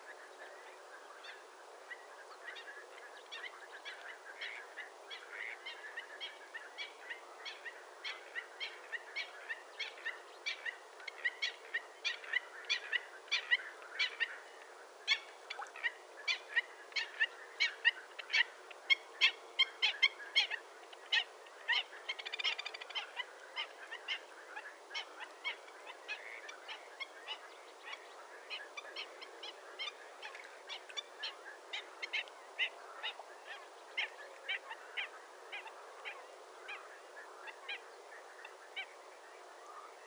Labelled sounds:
Black-winged Stilt (Himantopus himantopus)
- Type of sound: call, flight call
- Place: Arrondissement de Caen (near Saint-Pierre-du-Jonquet), Calvados, Normandy, France
- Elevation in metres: 0
- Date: 2024-04-08 04:52